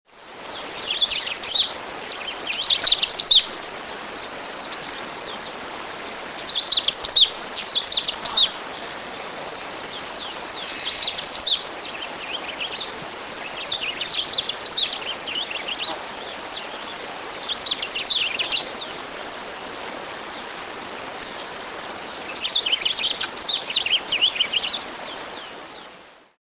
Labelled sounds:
Black-throated Saltator (Saltatricula atricollis)
- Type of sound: song
- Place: Paiva Lake, Mariana MG, Brazil
- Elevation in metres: 730
- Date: 2008-01-19 11:08
- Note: 02 Birds (Males)